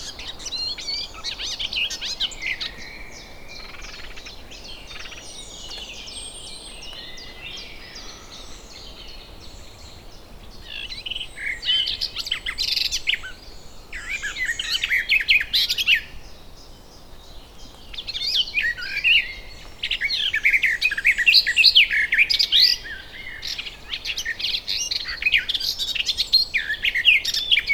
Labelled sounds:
Garden Warbler (Sylvia borin)
- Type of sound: song